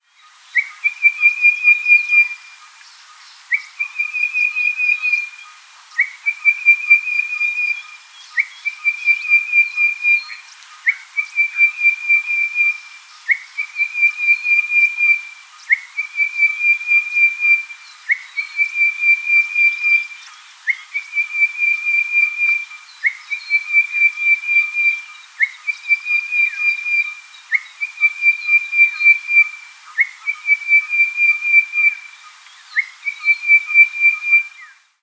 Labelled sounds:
Orange-breasted Bushshrike (Chlorophoneus sulfureopectus)
- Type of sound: song
- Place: Port Alfred, Western District, Eastern Cape, South Africa
- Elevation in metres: 160
- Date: 2016-12-26 06:03